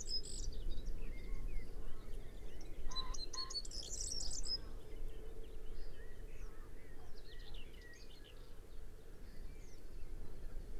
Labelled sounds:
Corn Bunting (Emberiza calandra)
- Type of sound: song